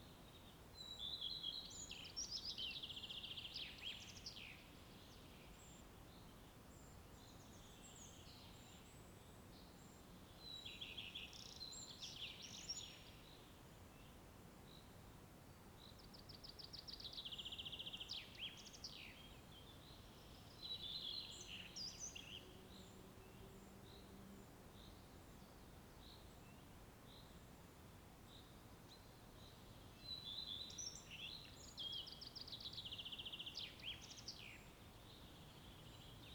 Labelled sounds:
Common Redstart (Phoenicurus phoenicurus)
- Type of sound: song